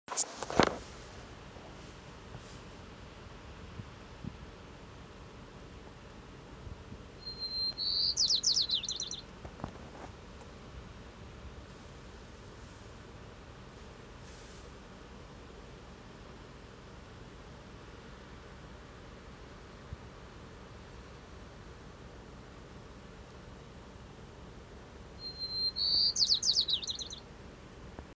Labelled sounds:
White-crowned Sparrow (Zonotrichia leucophrys)
- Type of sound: song
- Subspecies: nuttalli
- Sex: male
- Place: Moss Landing, Monterey County, California, United States
- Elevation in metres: 10
- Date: 2016-05-26 07:30
- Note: Adult bird singing freely and openly, perched on a waist-high exclusion fence directly adjacent to breeding grounds in the coastal dunes of Moss Landing. Additional adults and fledglings abundant in area though none were vocalizing at this point in time. Bird located approximately 15 feet away, recorded by holding my phone up to my rolled-down car window. No alterations of any kind